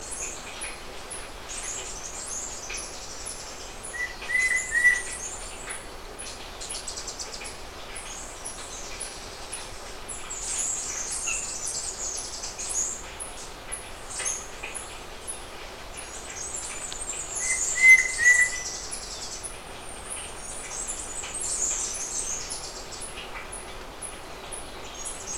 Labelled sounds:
Yellow-breasted Antpitta (Grallaria flavotincta)
- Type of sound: song
- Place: Paz de las Aves, Pichincha, Ecuador
- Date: 2006-02-24 08:00
- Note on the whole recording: ID certainty 100%. (Archiv. tape 194 side B track 28 seq. A)